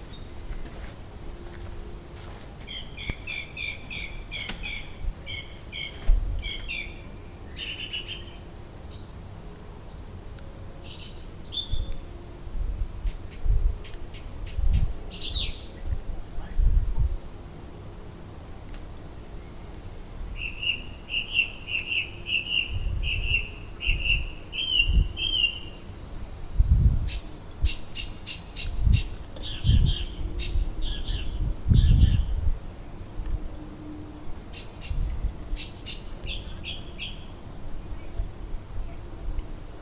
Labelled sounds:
Song Thrush (Turdus philomelos)
- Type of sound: song